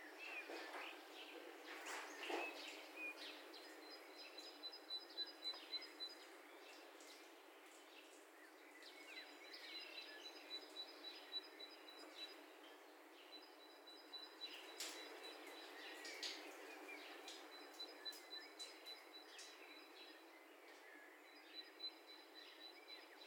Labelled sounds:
House Sparrow (Passer domesticus)